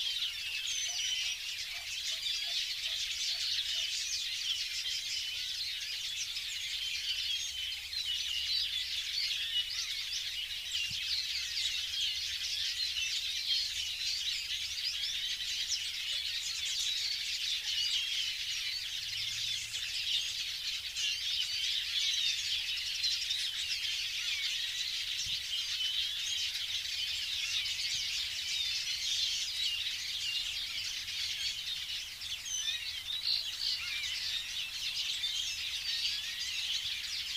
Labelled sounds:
Common Linnet (Linaria cannabina)